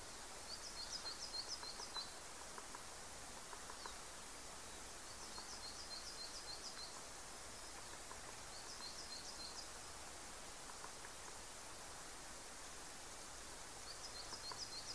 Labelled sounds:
Coal Tit (Periparus ater)